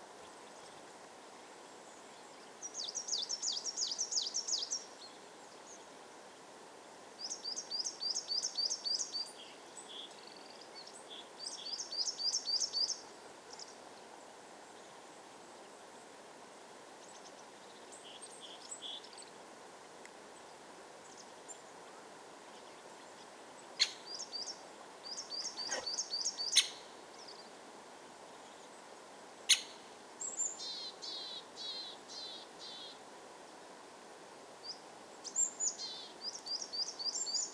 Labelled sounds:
Coal Tit (Periparus ater)